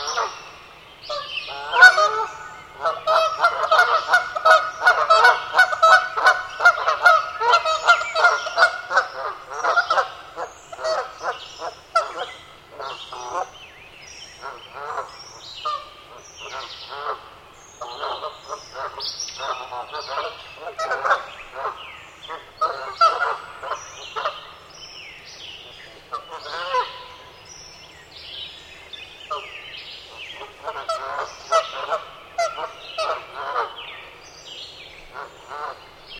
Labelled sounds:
Canada Goose (Branta canadensis)
- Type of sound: call